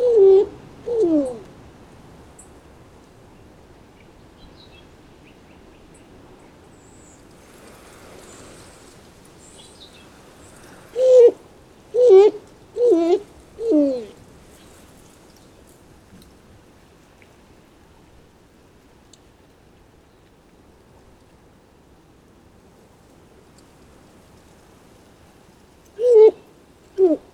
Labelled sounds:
Lesser Roadrunner (Geococcyx velox)
- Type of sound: song